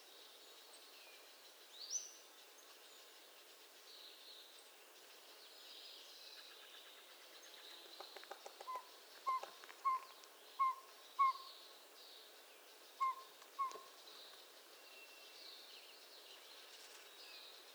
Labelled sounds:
Mountain Pygmy Owl (Glaucidium gnoma)
- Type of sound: call